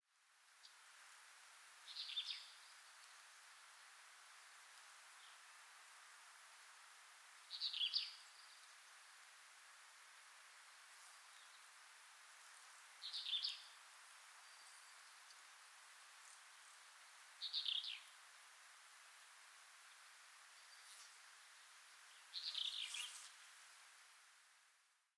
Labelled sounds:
Pied Wheatear (Oenanthe pleschanka)
- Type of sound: song
- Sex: male
- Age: adult
- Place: Kokpek, Enbekshikazakh District, Almaty Province, Kazakhstan
- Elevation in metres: 1100
- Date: 2023-06-11 09:00